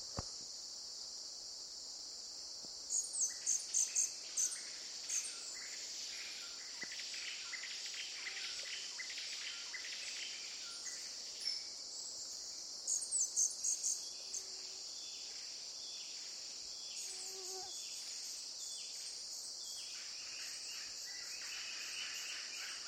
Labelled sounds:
Rufous-tailed Hummingbird (Amazilia tzacatl)
- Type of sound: song